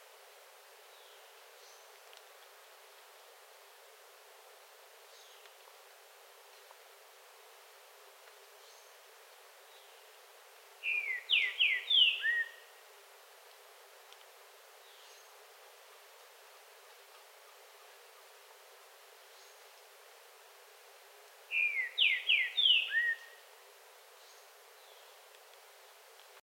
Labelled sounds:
Green-winged Saltator (Saltator similis)
- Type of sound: song